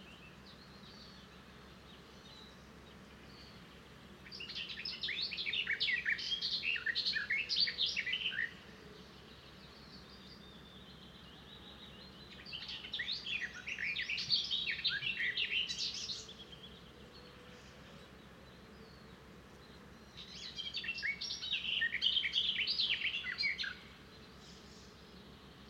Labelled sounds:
Garden Warbler (Sylvia borin)
- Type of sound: song